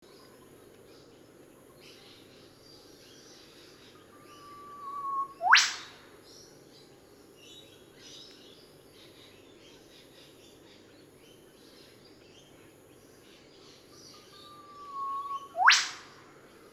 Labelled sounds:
Eastern Whipbird (Psophodes olivaceus)
- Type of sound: song
- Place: Noosa Heads, Queensland, Australia
- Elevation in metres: 80
- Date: 2011-10-26 05:00